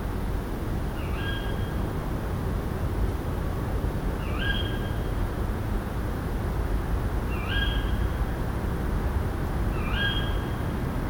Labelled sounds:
Tawny Owl (Strix aluco)
- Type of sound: call